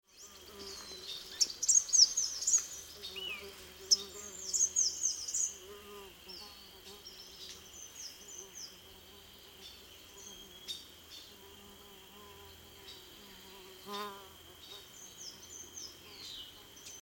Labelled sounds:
Chestnut-vented Conebill (Conirostrum speciosum)
- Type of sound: song
- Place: Awala-Yalimapo, digue, French Guiana
- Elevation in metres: 2
- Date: 2006-07-10